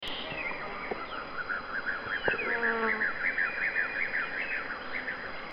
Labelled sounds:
Black Cuckoo (Cuculus clamosus)
- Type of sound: song
- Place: Dannhauser Municipality, Amajuba, KwaZulu-Natal, South Africa
- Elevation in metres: 1900
- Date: 2018-12-21 14:16